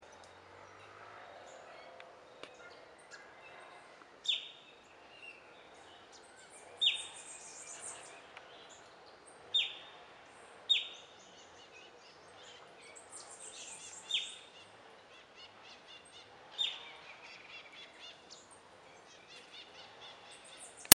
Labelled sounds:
Russet-winged Spadebill (Platyrinchus leucoryphus)
- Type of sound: call
- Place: Paraty, Rio de Janeiro, Brazil
- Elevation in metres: 90
- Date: 2013-06-06 10:30